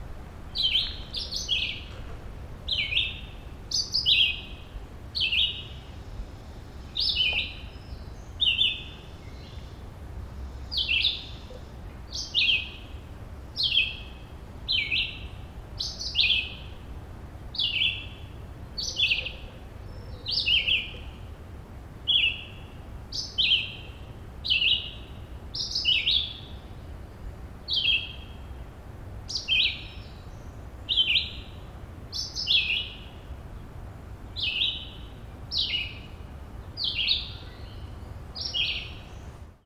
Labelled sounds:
Red-eyed Vireo (Vireo olivaceus)
- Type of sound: song
- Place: UNE (Biddeford Campus), York County, Maine, United States
- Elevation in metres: 10
- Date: 2017-06-07 11:47